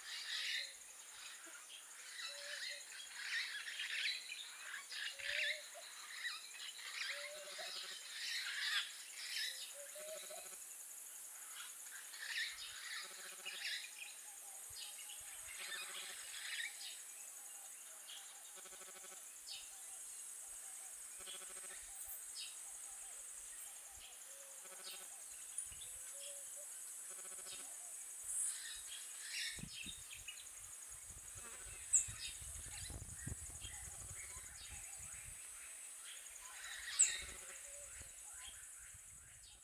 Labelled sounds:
African Pygmy Kingfisher (Ispidina picta)
- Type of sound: call